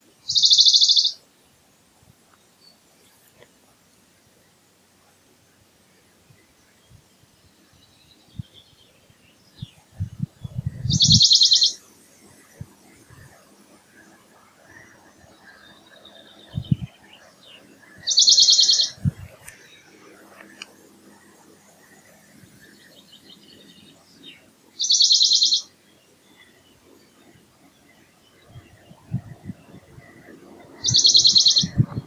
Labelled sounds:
Western Bonelli's Warbler (Phylloscopus bonelli)
- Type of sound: song
- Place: Bennwil, Waldenburg, Basel-Landschaft, Switzerland
- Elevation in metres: 600
- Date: 2014-06-07 11:00